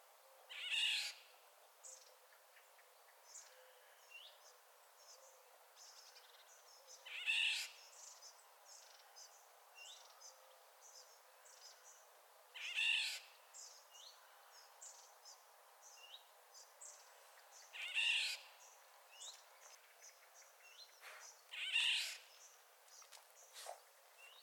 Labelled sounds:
Eurasian Golden Oriole (Oriolus oriolus)